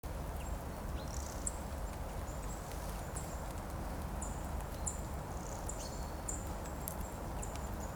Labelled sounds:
Song Thrush (Turdus philomelos)
- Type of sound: flight call
- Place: Zvenigovsky District, Mari El Republic, Russian Federation
- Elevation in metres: 90
- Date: 2013-09-13 07:00